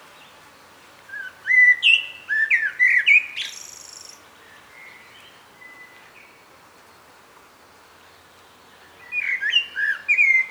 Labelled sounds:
Common Blackbird (Turdus merula)
- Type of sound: song